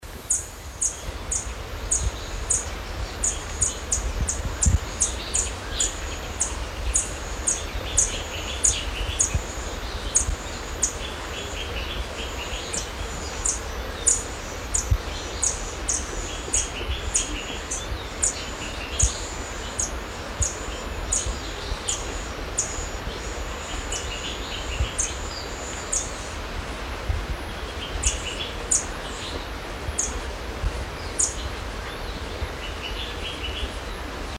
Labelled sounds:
Purple-chested Hummingbird (Polyerata rosenbergi)
- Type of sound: song
- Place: Esmeraldas: Río Canandé/Río de Graci: 2 km N Puerto Nuevo, Ecuador
- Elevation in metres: 200
- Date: 2003-03-22 9:35